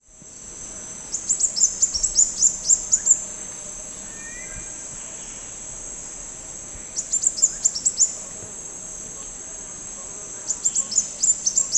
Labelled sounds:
Crimson Sunbird (Aethopyga siparaja)
- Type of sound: song
- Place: Siberut Selatan, Kabupaten Kepulauan Mentawai, Sumatera Barat, Indonesia
- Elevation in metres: 30
- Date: 2018-03-06 15:00
- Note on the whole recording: Unseen bird singing from canopy, best guess is a sunbird. A rapid, slightly harsh, high-pitched warble. James Eaton suggested either Crimson or Van Hasselt's sunbirds. Listening to recordings from nearby areas (Singapore and Sumatra), this recording matches quite closely some examples of Crimson, assuming that those are identified correctly